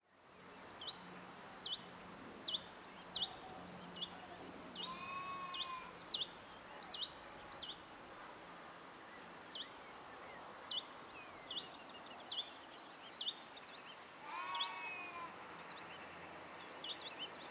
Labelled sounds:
Common Chiffchaff (Phylloscopus collybita)
- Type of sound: sweeo call
- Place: Cagnac-les-Mines, Tarn, Occitanie, France
- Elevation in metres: 320
- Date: 2017-03-28 17:05